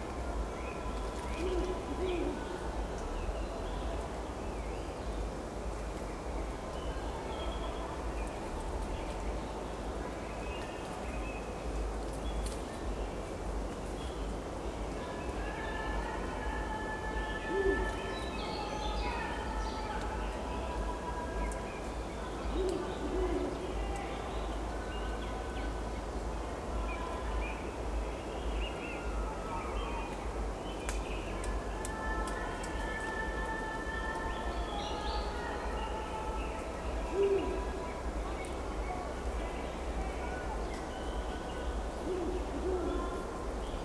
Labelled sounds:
Ural Owl (Strix uralensis)